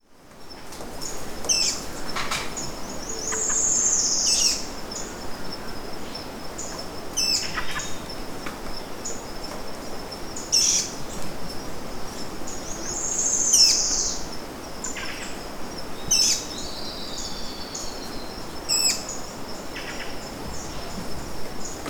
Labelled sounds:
Buff-browed Foliage-gleaner (Syndactyla rufosuperciliata)
- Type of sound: alarm call, call
- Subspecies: acrita
- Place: Rincón Ombu Chico, Ituzaingó, Corrientes, Argentina
- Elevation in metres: 80
- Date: 2016-08-15 15:30
- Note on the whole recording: Desde lo bajo del borde de la selva marginal del río Paraná, en una capuera muy densa y enmarañada, oculto